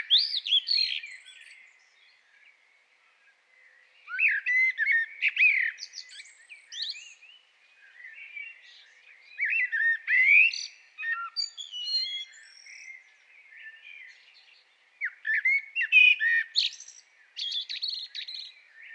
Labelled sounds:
Common Blackbird (Turdus merula)
- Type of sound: song